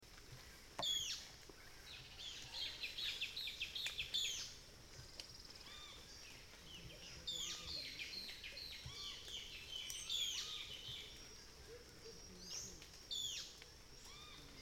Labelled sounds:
Social Flycatcher (Myiozetetes similis)
- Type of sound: song
- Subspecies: texensis
- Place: Camino a Miguel Aguilar, Mexico
- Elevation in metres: 650
- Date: 2021-10-09 07:00